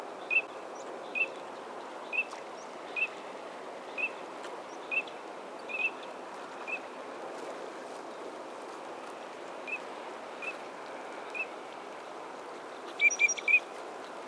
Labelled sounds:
Eurasian Teal (Anas crecca)
- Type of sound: call
- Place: Bad Dürkheim (near Bockenheim an der Weinstraße), Rheinland-Pfalz, Germany
- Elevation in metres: 130
- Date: 2020-03-08 10:30